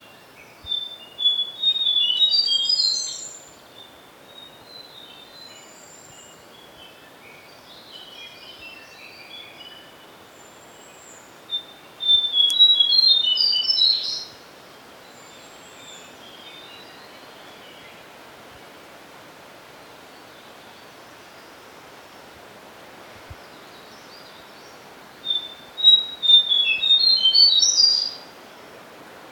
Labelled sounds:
Lesser Shortwing (Brachypteryx leucophris)
- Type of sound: song
- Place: Mount Kerinci, West Sumatra, Sumatra, Indonesia
- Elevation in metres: 2000
- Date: 2009-08-28